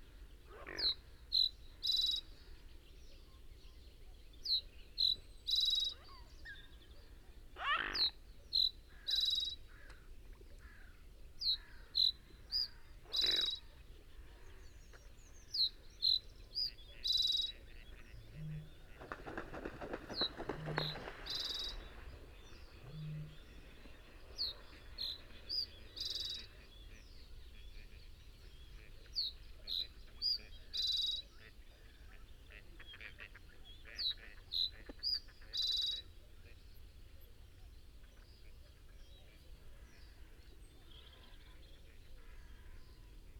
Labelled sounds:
Mute Swan (Cygnus olor)